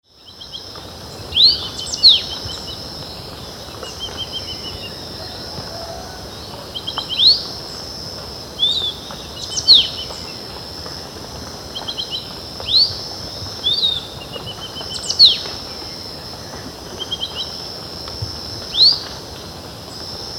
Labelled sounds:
White-lored Euphonia (Euphonia chrysopasta)
- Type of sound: song
- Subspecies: chrysopasta
- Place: Morona-Santiago: e-slope Cord. de Cutucú: Uuntsuants, Ecuador
- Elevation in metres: 560
- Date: 2002-01-31 07:30